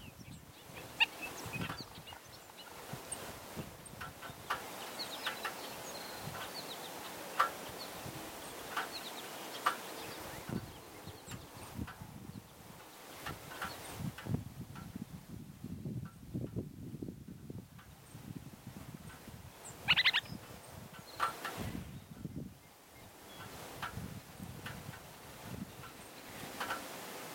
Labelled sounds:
Upland Sandpiper (Bartramia longicauda)
- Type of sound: call